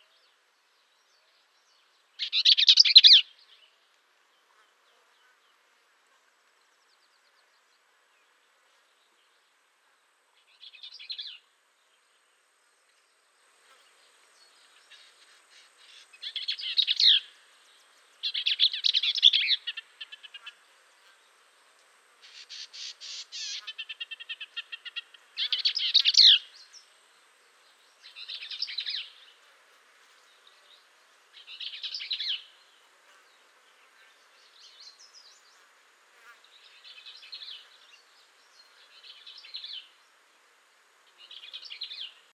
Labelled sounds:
Bell's Vireo (Vireo bellii)